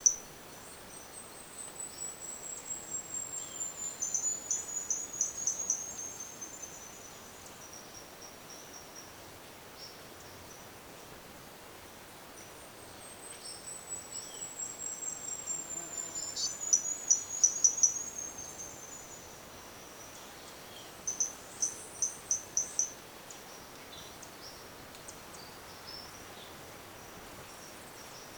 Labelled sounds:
Indigo Flowerpiercer (Diglossa indigotica)
- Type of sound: song
- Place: Reserva Natural río Ñambí, Vereda el Barro, Altaquer, Barbacoas, Nariño., Colombia
- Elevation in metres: 1150
- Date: 2014-01-27 10:38